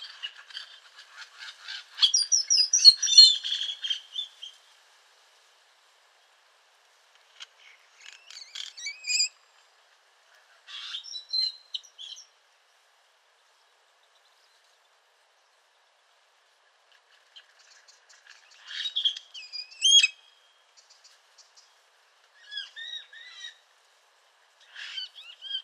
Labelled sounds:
Great-tailed Grackle (Quiscalus mexicanus)